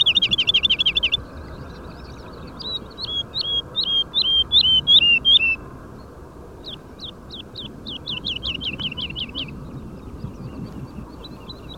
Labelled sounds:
Woodlark (Lullula arborea)
- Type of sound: song